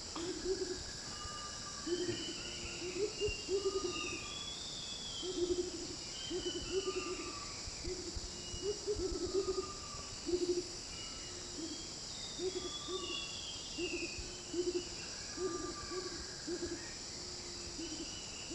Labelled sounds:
Rufous Motmot (Baryphthengus martii)
- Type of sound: song